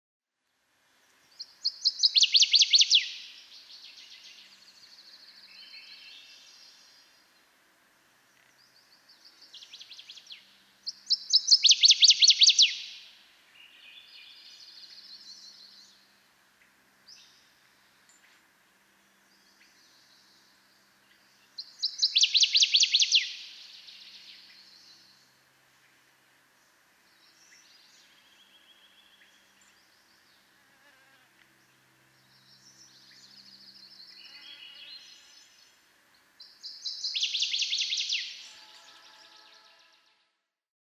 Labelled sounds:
Northern Waterthrush (Parkesia noveboracensis)
- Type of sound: song
- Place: Creamers Field, Fairbanks, Fairbanks North Star, Alaska, United States
- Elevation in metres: 140
- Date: 2016-06-09 10:00